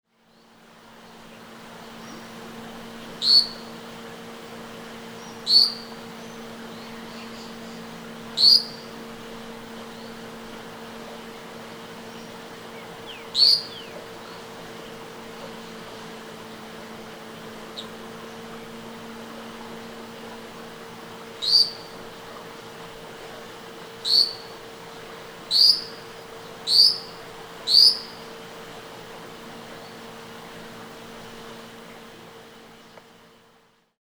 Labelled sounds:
Yellow-olive Flatbill (Tolmomyias sulphurescens)
- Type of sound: canto
- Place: Rio Santo Antônio, Sao Roque de Minas-MG, Minas Gerais, Brazil
- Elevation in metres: 750
- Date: 2017-07-19 08:15
- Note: habitat:Cerrado - Mata Ciliar; recorder:Sony PCM-M10; microphone:Sennheiser ME-066; volume setting:6.; weather:Ensolarado